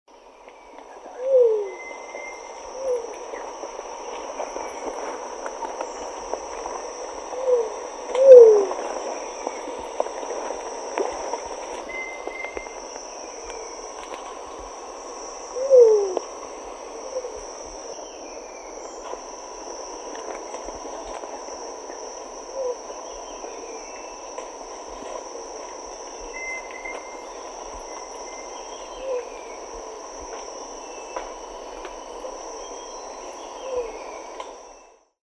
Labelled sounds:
Russet-crowned Quail-Dove (Zentrygon goldmani)
- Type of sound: song
- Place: Darien Cana, Panama
- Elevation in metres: 600
- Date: 1995-04-15 07:00
- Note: ID certainty 100%. (Archiv. tape 28 side B track 21 seq. A)